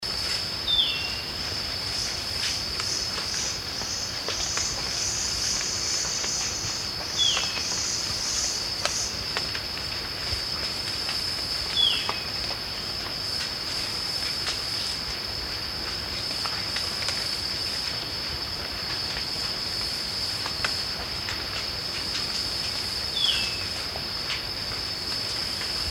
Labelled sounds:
Golden-faced Tyrannulet (Zimmerius chrysops)
- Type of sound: call
- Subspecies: chrysops
- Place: Morona-Santiago: w-slope Cord. de Cutucú, Ecuador
- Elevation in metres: 1550
- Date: 2002-08-16 14:30